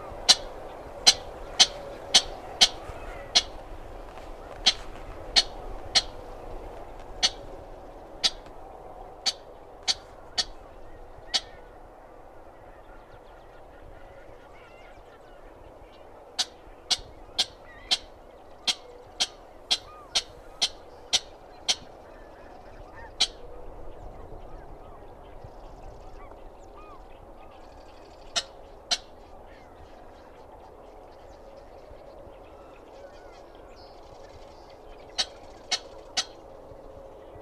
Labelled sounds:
Ridgway's Rail (Rallus obsoletus)
- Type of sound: call